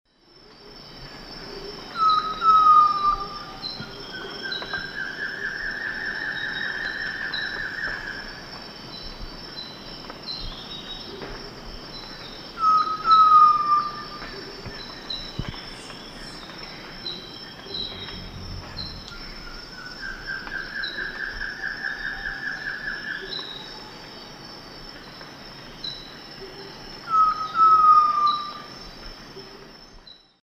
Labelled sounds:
Ochre-striped Antpitta (Grallaria dignissima)
- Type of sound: song
- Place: Napo: ‘Jatun Sacha Biological Station’ area, right bank of Río Napo, Ecuador
- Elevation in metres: 400